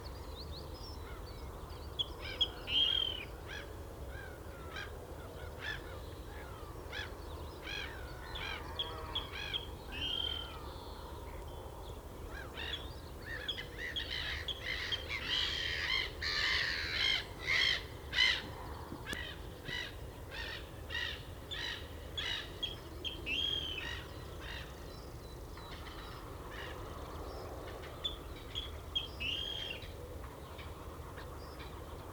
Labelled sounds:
Water Rail (Rallus aquaticus)
- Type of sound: call
- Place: City of Leeds (near Methley), West Yorkshire, England, United Kingdom
- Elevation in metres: 10
- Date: 1994-04-02
- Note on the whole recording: Water rail song ... not filtered ... parabolic